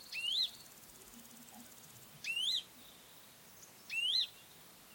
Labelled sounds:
Western Bonelli's Warbler (Phylloscopus bonelli)
- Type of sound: call
- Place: Mazaugues, Var, Provence-Alpes-Côte d'Azur, France
- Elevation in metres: 420
- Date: 2017-06-11 15:30